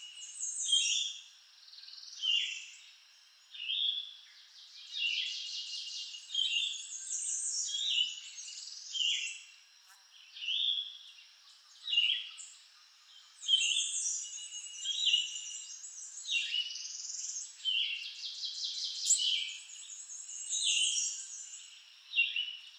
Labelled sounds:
Yellow-throated Vireo (Vireo flavifrons)
- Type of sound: song